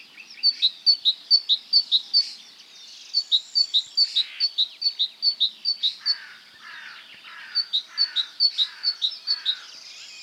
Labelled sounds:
Great Tit (Parus major)
- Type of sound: song
- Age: adult
- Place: Garlitz, Weg zum Beobachtungsturm Buckow, Germany
- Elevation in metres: 30
- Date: 2023-05-24 11:41